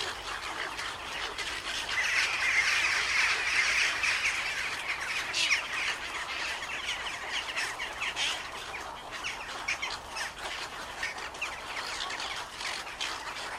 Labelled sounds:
Western Cattle Egret (Bubulcus ibis)
- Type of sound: call